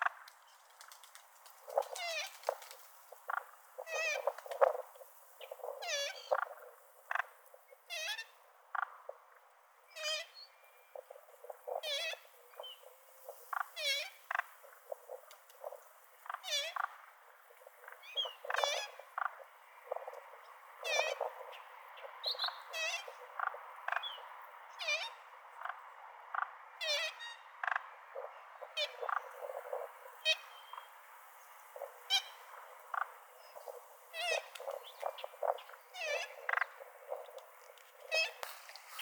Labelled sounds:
Dusky Moorhen (Gallinula tenebrosa)